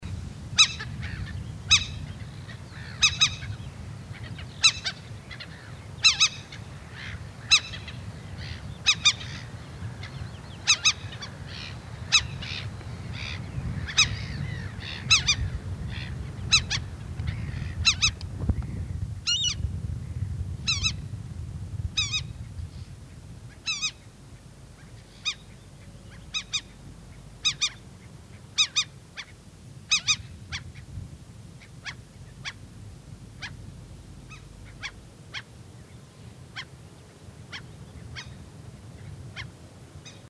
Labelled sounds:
Common Gull (Larus canus)
- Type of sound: call, calls at colony
- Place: Finland Oulu, Finland
- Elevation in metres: 0
- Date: 1982-06-27